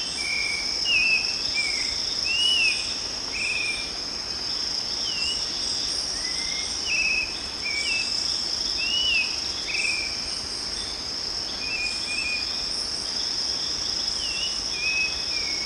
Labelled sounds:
Dagua Thrush (Turdus daguae)
- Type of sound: song